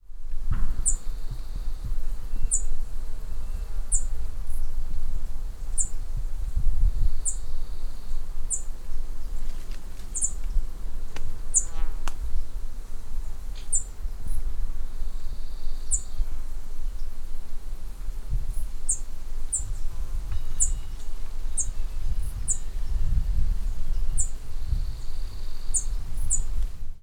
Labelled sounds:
Cirl Bunting (Emberiza cirlus)
- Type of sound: call
- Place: Ayssènes (le Dézérac), France
- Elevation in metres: 800
- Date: 2012-08-10